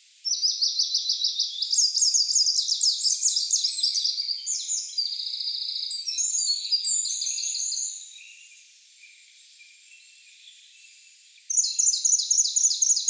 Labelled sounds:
Greenish Warbler (Phylloscopus trochiloides)
- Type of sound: song